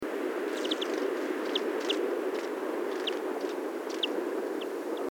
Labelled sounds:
European Greenfinch (Chloris chloris)
- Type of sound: call, often heard call, also in flight
- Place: island Schiermonnikoog, Netherlands
- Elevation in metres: 0
- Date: 2010-10-31 10:32